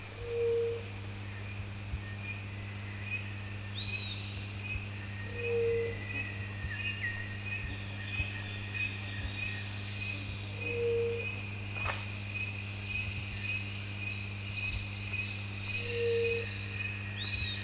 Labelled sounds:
Grey-fronted Dove (Leptotila rufaxilla)
- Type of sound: call
- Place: Cocha Cashu Biological Station, Manu National Park, Peru
- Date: 2001-09-22
- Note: four calls. Habitat: Evergreen lowland forest, Flood plain forest. Ref: CC10B285